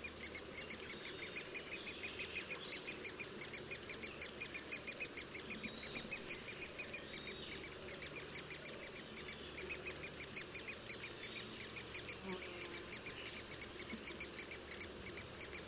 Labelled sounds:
Great Spotted Woodpecker (Dendrocopos major)
- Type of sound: begging call